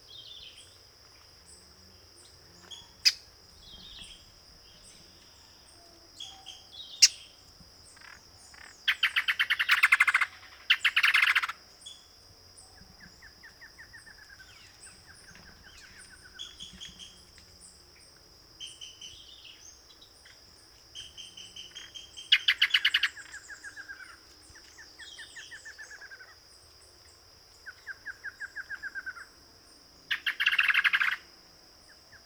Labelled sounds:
Slaty Spinetail (Synallaxis brachyura)